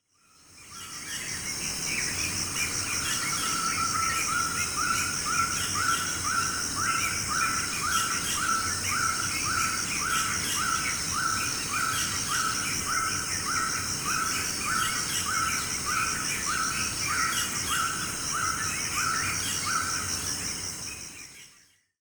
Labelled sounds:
Yellow-fronted Barbet (Psilopogon flavifrons)
- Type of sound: song
- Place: Sinharaja Forest Reserve, Sri Lanka
- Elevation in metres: 650
- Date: 2014-05-31 07:00